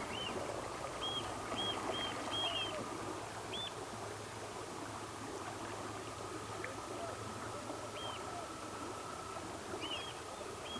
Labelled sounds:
Eurasian Oystercatcher (Haematopus ostralegus)
- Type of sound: flight call